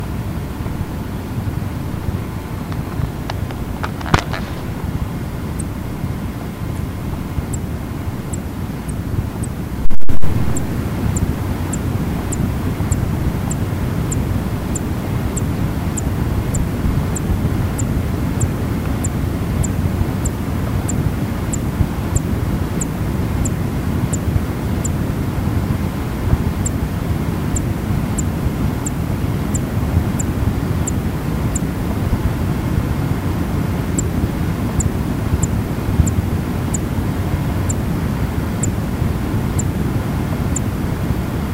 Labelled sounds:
Colorful Puffleg (Eriocnemis mirabilis)
- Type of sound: song
- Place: Cauca, El Tambo, PNN Munchique, cerro Charguayaco, Colombia
- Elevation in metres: 2200
- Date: 2008-06-10 14:30
- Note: A male adult singing from a Palicourea sp. Cerro Charguayaco, Colombia